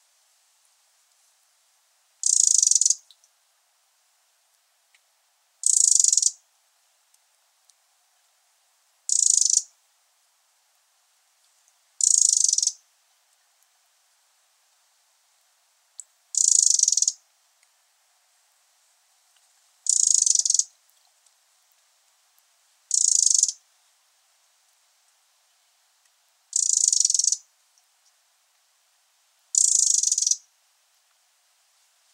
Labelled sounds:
Eurasian Wren (Troglodytes troglodytes)